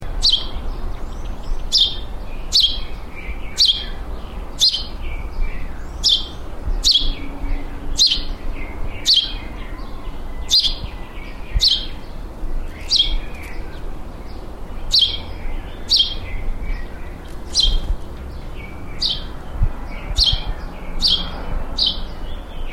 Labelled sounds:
House Sparrow (Passer domesticus)
- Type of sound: call
- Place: Windhoek, Namibia
- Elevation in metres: 1670
- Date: 2009-11-10 05:48